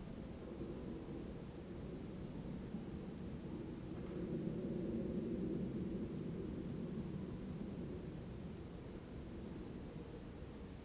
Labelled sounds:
Tawny Owl (Strix aluco)